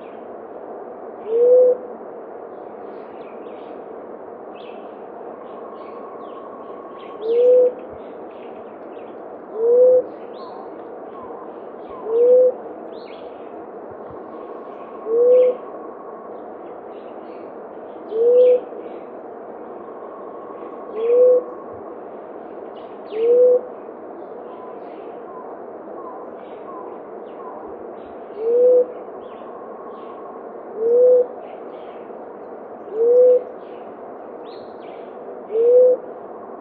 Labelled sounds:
Blue-headed Quail-Dove (Starnoenas cyanocephala)
- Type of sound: song